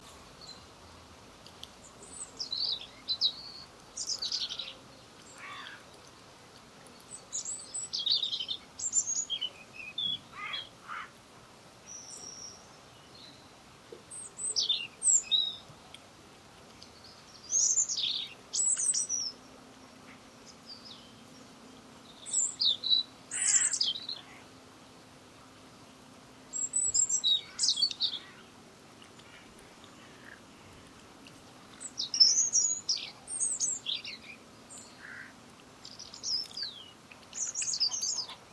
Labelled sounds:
European Robin (Erithacus rubecula)
- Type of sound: song
- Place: Assay, Indre-et-Loire, Centre-Val de Loire, France
- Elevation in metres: 50
- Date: 2020-09-11 12:30
- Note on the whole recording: Edge of a lake